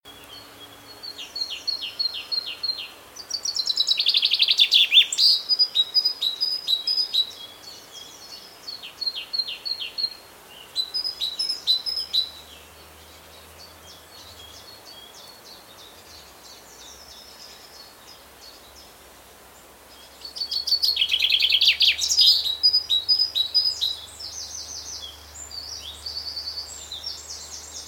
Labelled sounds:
Common Chaffinch (Fringilla coelebs)
- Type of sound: song
- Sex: male
- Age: adult
- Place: Geel, Antwerpen, Vlaanderen, Belgium
- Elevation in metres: 20
- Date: 2020-04-16 14:30